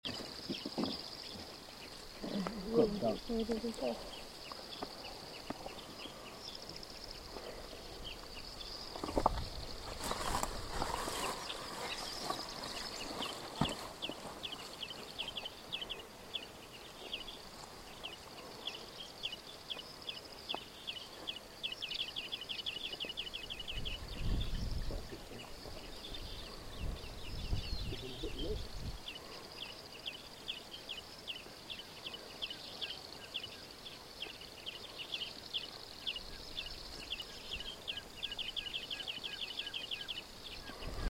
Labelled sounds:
Grey Emutail (Bradypterus seebohmi)
- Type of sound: song
- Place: Ranomafana National Park, Haute Matsiatra, Fianarantsoa, Madagascar
- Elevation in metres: 1200
- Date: 2013-11-15 17:30